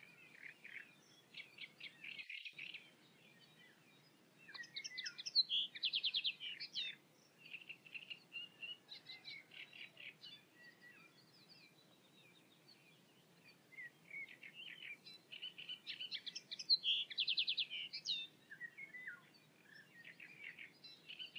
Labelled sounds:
Common Linnet (Linaria cannabina)
- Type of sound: song